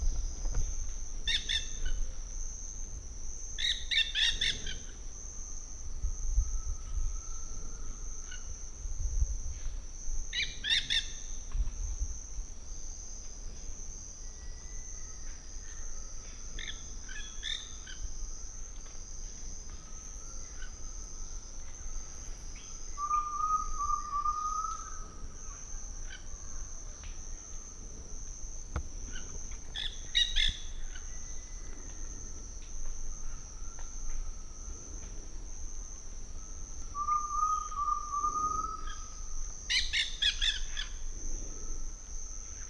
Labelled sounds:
Dusky-headed Parakeet (Aratinga weddellii)
- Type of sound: call
- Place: San Joaquin (near Puerto Ustarez), Mamore, Departamento del Beni, Bolivia
- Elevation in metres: 140
- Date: 2021-08-13 17:56
- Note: in High humid forest